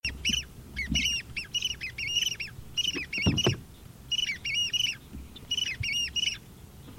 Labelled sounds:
Red-winged Francolin (Scleroptila levaillantii)
- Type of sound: call
- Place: Komga (near Amatola Coastal), Amatole, Eastern Cape, South Africa
- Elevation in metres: 50
- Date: 2015-08-20 18:30
- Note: A pair of francolins seen and heard calling in grassland by the roadside late in the afternoon